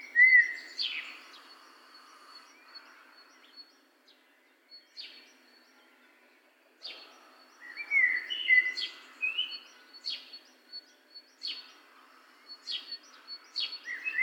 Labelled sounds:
Common Blackbird (Turdus merula)
- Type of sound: song